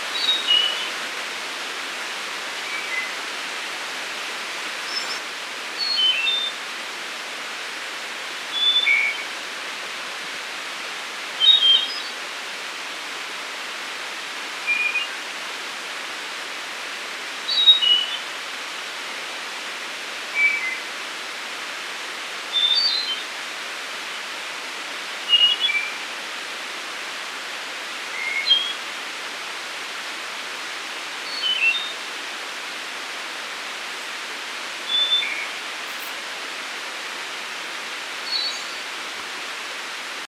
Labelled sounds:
Slaty-backed Nightingale-Thrush (Catharus fuscater)
- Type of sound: song